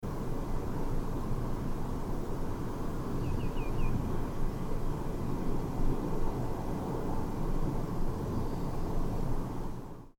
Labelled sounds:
Common Greenshank (Tringa nebularia)
- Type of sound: nocturnal flight call
- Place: Pihlajamäki, Helsinki, Uusimaa, Finland
- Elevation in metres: 40
- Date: 2021-04-29 01:19